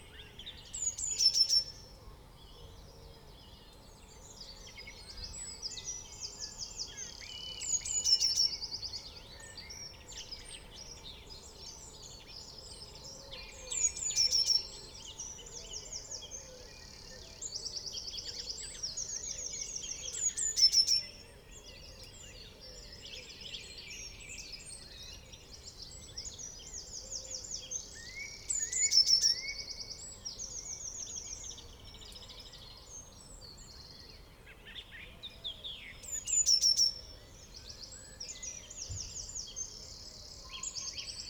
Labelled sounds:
Eurasian Blue Tit (Cyanistes caeruleus)
- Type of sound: song